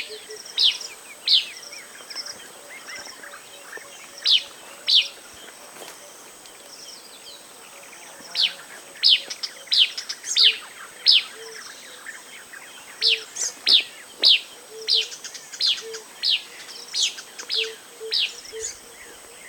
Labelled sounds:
Red-faced Cisticola (Cisticola erythrops)
- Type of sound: song